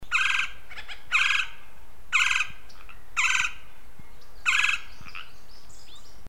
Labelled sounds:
Gila Woodpecker (Melanerpes uropygialis)
- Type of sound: call
- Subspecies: brewsteri
- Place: Rio El Aguajo, near San Antonio de la Sierra, Baja Sur, Mexico
- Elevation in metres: 700
- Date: 2007-03-19 08:20